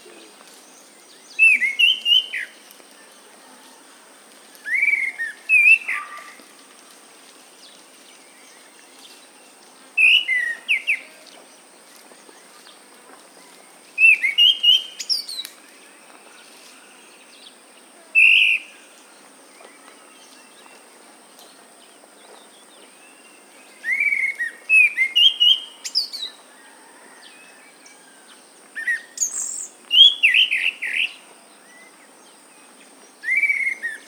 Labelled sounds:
Orange-sided Thrush (Geokichla peronii)
- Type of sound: song